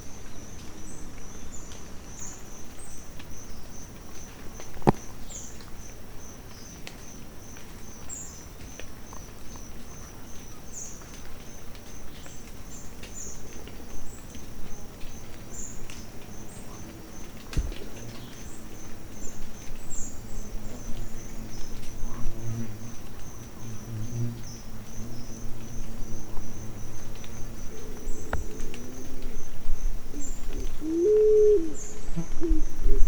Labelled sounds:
Scaled Pigeon (Patagioenas speciosa)
- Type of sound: song